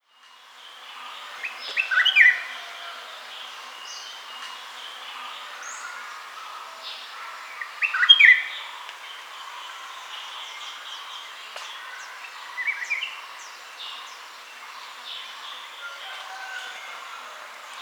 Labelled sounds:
Black-crested Bulbul (Rubigula flaviventris)
- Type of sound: song
- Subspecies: vantynei
- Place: Phu Chi Dao, Wiang Kaen District, Chiang Rai, Thailand
- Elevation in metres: 1250
- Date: 2023-02-19 16:40